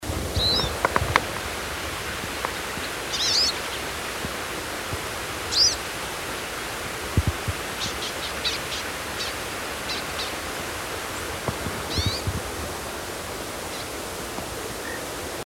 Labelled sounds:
Andean Siskin (Spinus spinescens)
- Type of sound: flight call
- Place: Antioquia: Páramo de Frontino, Colombia
- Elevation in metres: 3500
- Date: 2004-08-12 06:45
- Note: Tape ref. B 579-583